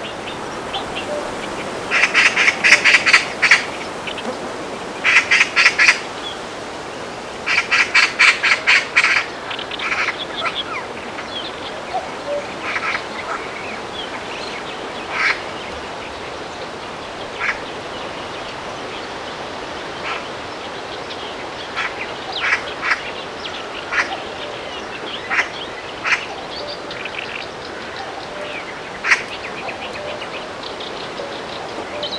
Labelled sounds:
Oriental Magpie (Pica serica)
- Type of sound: alarm call